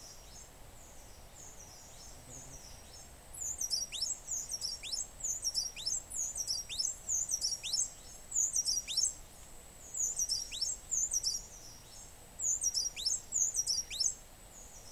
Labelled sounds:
Little Hermit (Phaethornis longuemareus)
- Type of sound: song